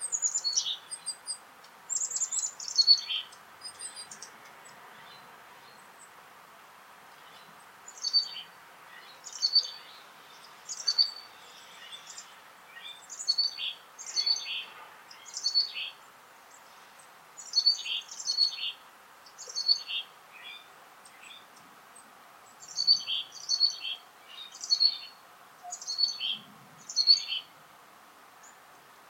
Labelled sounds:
Black-capped Chickadee (Poecile atricapillus)
- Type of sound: call